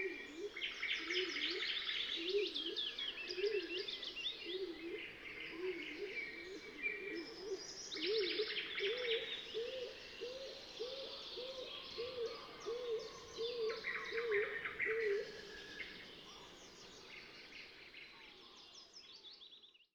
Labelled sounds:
Stock Dove (Columba oenas)
- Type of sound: song